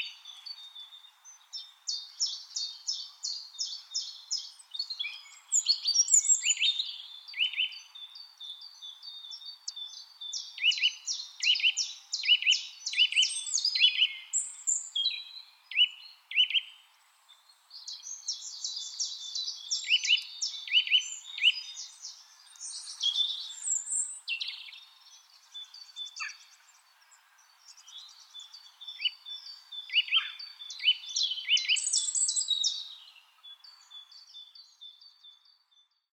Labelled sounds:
Eurasian Nuthatch (Sitta europaea)